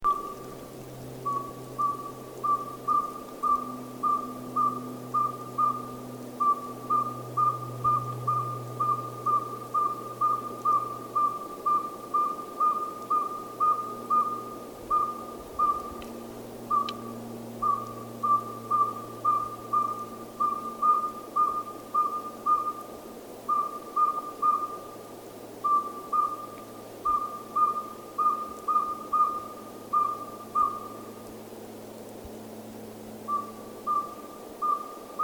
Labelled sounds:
Northern Saw-whet Owl (Aegolius acadicus)
- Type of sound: song
- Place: Prescott National Forest (near Prescott), Yavapai County, Arizona, United States
- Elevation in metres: 1900
- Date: 2014-03-29 20:30
- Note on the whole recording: Response to whistled immitation. The bird swooped in and landed low in a Ponderosa Pine